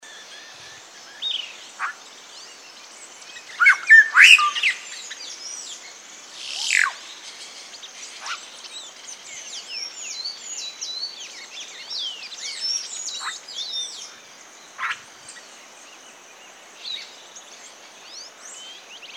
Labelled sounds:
Red-rumped Cacique (Cacicus haemorrhous)
- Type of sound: song
- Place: Itatiaia National Park - Simon Hotel, Brazil
- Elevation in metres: 1250
- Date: 2010-10-24 11:51